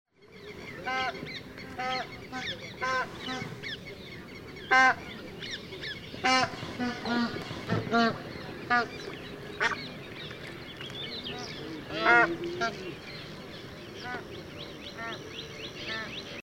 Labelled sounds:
Bar-headed Goose (Anser indicus)
- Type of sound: call
- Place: Keoladeo National Park, Bharatpur, Rajasthan, India
- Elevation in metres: 170
- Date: 2019-02-19 10:45